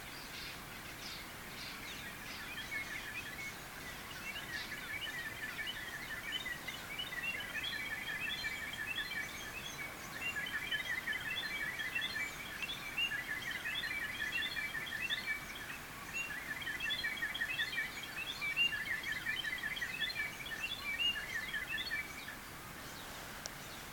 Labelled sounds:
Rufous Wren (Cinnycerthia unirufa)
- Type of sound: song
- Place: El Calvario, Meta, Colombia
- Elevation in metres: 3000
- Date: 2019-01-24 05:55